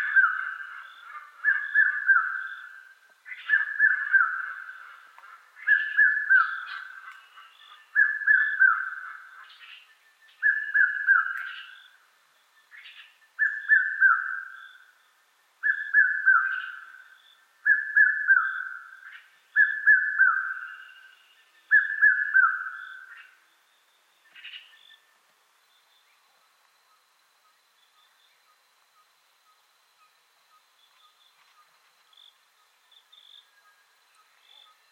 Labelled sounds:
Red-chested Cuckoo (Cuculus solitarius)
- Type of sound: song